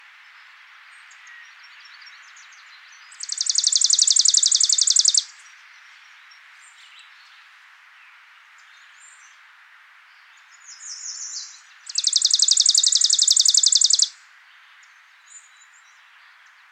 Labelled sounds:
Chipping Sparrow (Spizella passerina)
- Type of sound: song
- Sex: male
- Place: La Côte-de-Beaupré (near Beaupré), Capitale-Nationale, Québec, Canada
- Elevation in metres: 20
- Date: 2023-06-12 05:30